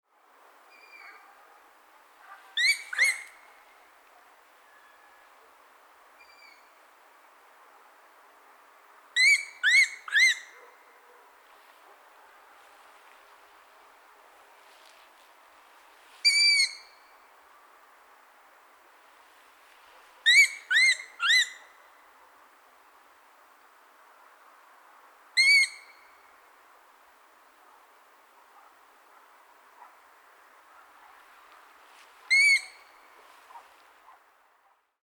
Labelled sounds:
Long-eared Owl (Asio otus)
- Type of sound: alarm call, begging call
- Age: juvenile
- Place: Mława (near Mlawa), Mława County, Masovian Voivodeship, Poland
- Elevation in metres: 140
- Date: 2014-06-19 22:00